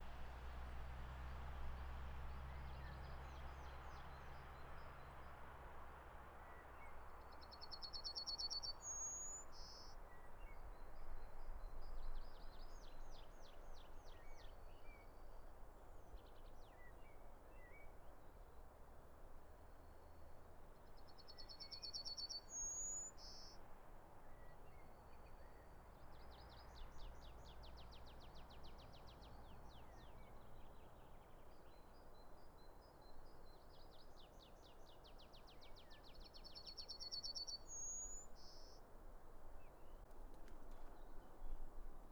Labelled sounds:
Yellowhammer (Emberiza citrinella)
- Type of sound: song
- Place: Roncal - Salazar (near Ochagavía), Navarra, Navarra, Spain
- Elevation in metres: 1300
- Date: 2019-04-19 08:30